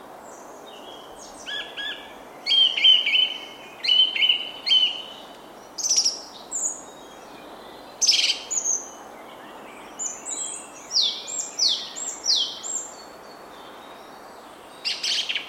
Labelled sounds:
Song Thrush (Turdus philomelos)
- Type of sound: song